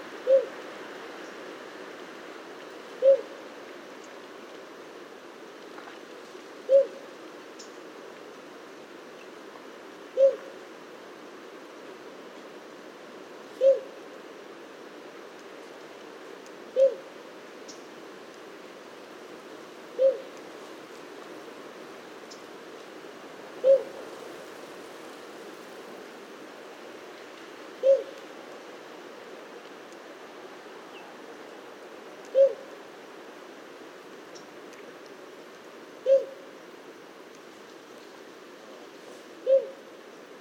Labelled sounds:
Russet-crowned Motmot (Momotus mexicanus)
- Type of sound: call